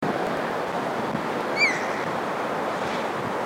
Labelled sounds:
Ground Woodpecker (Geocolaptes olivaceus)
- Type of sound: call
- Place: Karoo National Park, South Africa
- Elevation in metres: 1000
- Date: 2013-01-28 06:30